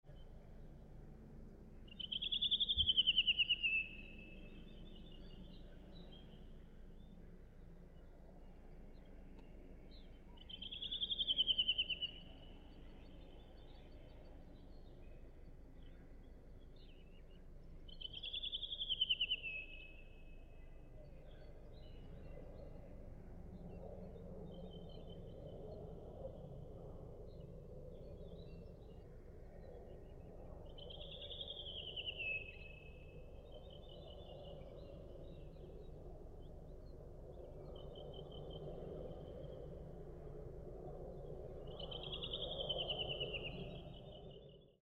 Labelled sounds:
Redwing (Turdus iliacus)
- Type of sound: song
- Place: Vibbyn, Boden Municipality, Norrbottens län, Sweden
- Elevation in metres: 10
- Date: 2019-05-27 21:50
- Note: 00:02,00:10,00:18,00:30,00:41